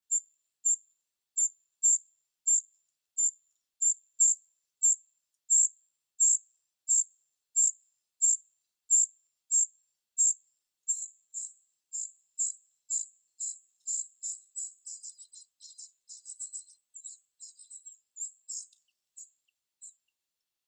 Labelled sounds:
Common Cuckoo (Cuculus canorus)
- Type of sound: begging call
- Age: juvenile
- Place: Ruokolahti, Imatra, South Karelia, Finland
- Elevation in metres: 110
- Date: 2014-07-19 10:00